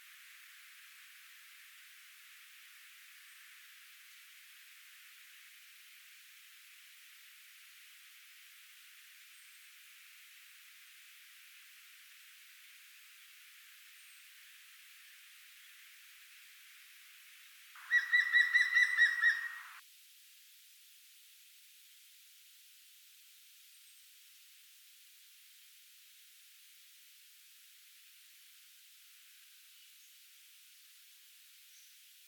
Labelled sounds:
European Green Woodpecker (Picus viridis)
- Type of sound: call